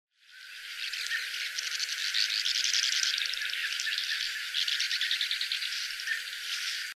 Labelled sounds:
Sand Martin (Riparia riparia)
- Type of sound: call
- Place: Bensalem Township (near Delanco), Burlington County, New Jersey, United States
- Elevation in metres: 0
- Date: 2012-05-23 10:30